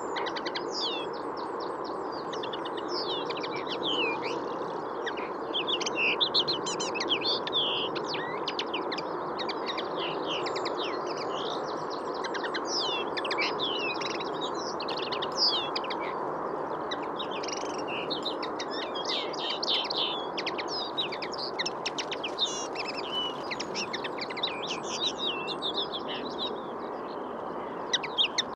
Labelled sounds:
Common Linnet (Linaria cannabina)
- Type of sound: song